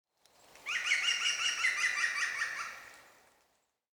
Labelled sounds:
European Green Woodpecker (Picus viridis)
- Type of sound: song
- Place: Souvigny-de-Touraine, Indre-et-Loire, Centre-Val de Loire, France
- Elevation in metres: 140
- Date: 2022-12-27 08:45
- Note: High-pass filtered. ls5 + stereo clippy em272